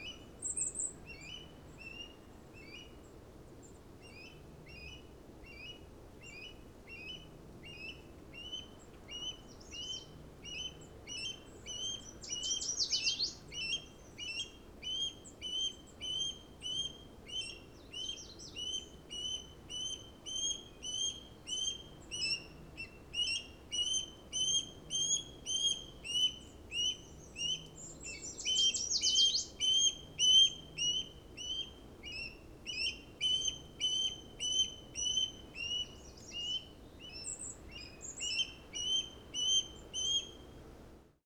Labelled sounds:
Western Osprey (Pandion haliaetus)
- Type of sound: call